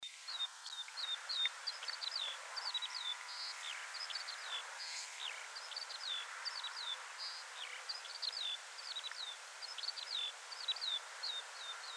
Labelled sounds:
Eurasian Skylark (Alauda arvensis)
- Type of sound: song
- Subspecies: arvensis
- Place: Kelling (The Hard), Norfolk, England, United Kingdom
- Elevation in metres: 20
- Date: 2021-07-20 06:54